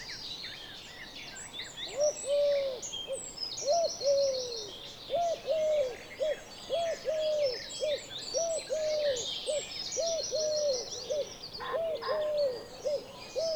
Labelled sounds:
Eurasian Collared Dove (Streptopelia decaocto)
- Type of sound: song
- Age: adult
- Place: Ramscombe Bottom, Chilcombe, Bath and North East Somerset, England, United Kingdom
- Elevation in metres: 120
- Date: 2020-04-26 08:00
- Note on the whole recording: Recorded below an ash tree from which the bird was singing. This is quite a wild piece of farmland where scrub has been allowed to grow. The track opens with four verses of song. From 2:48 the bird changes to a more interupted singing style where a single phrase is uttered followed by quiet for a number of seconds. Note that there are other doves singing too, Wood Pigeon (especially loud from 1:41 and 2:38) and Stock Dove at various points more quietly in the background. All of these species sing at around the same frequency but have different phrases and patterns of singing. Recorded with an Olympus LS-12 and Sennheiser ME66 on a glorious morning. Eq edited to remove some light handling noise